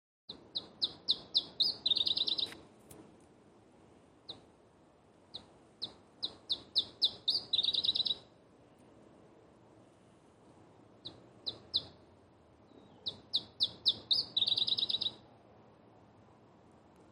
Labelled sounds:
Iberian Chiffchaff (Phylloscopus ibericus)
- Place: Valdoviño, La Coruña, Galicia, Spain
- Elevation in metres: 10
- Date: 2021-04-17 19:50
- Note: Hábitat: eucaliptales con monte bajo de Ulex sp. y Citysus scoparius